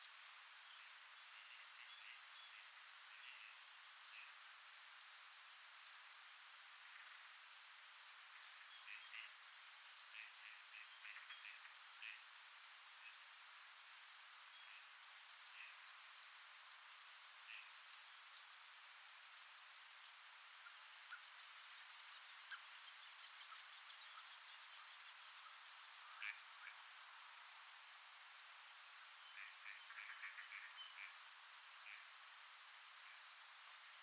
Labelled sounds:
Gadwall (Mareca strepera)
- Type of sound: flight call, nocturnal flight call
- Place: Tombeek Kerkstraat (near Overijse), Vlaams-Brabant, Vlaanderen, Belgium
- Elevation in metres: 20
- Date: 2020-05-03 05:00